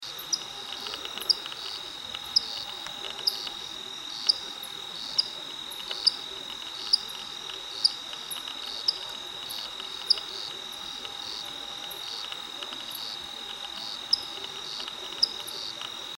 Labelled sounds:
Scissor-tailed Nightjar (Hydropsalis torquata)
- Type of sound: call, flight call
- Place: Horizonte Azul II, Itupeva, São Paulo, Brazil
- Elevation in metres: 700
- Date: 2014-01-19 19:30